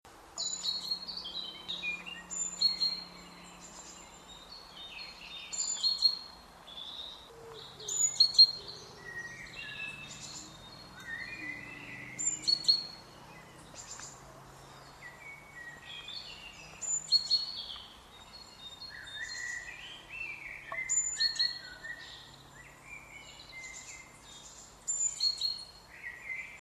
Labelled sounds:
Great Tit (Parus major)
- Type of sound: call
- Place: Konigstuhl Heidelberg, Germany
- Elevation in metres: 500
- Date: 2018-05-12 18:30